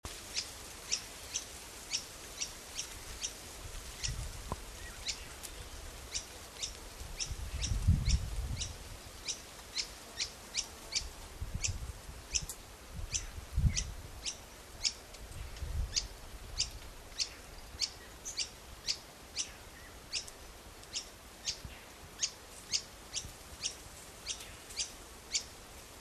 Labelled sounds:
Necklaced Spinetail (Synallaxis stictothorax)
- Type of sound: call
- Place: Parque Nacional Machalilla, Manabí, Ecuador
- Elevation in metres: 70
- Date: 2013-07-11 11:00